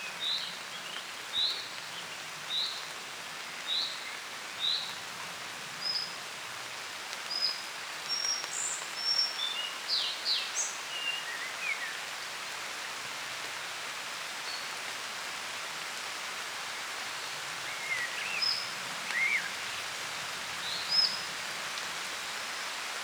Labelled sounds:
Collared Flycatcher (Ficedula albicollis)
- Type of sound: song